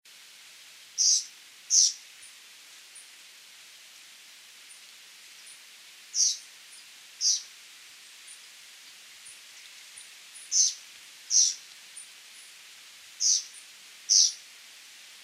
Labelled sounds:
Mountain Wren (Troglodytes solstitialis)
- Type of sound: call
- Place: Locotal, La Siberia, Santa Cruz, Bolivia
- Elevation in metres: 2500
- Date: 2021-02-21 16:35
- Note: DCB 826-4